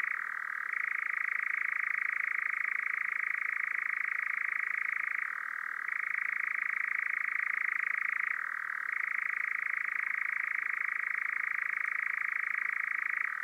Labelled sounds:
European Nightjar (Caprimulgus europaeus)
- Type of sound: song